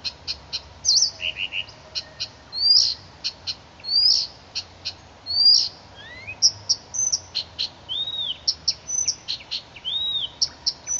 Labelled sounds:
Blyth's Reed Warbler (Acrocephalus dumetorum)
- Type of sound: song